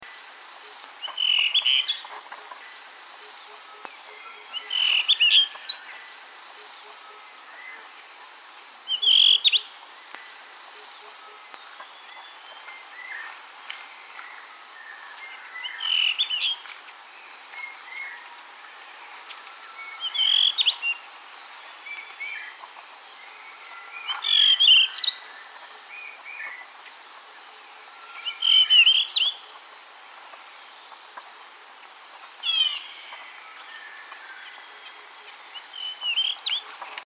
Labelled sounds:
Chestnut-bellied Rock Thrush (Monticola rufiventris)
- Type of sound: song
- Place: Eaglenest Wildlife Sanctuary, Arunachal Pradesh, India
- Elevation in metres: 2700
- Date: 2013-04-25 09:05
- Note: Same bird as XC201788